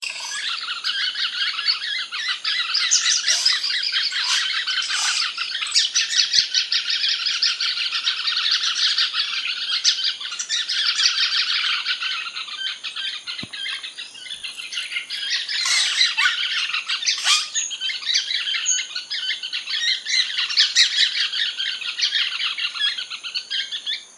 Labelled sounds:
Rusty-backed Spinetail (Cranioleuca vulpina)
- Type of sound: song
- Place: Araguaína, State of Tocantins Campus UFT, Brazil
- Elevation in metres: 260
- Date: 2019-07-18 16:09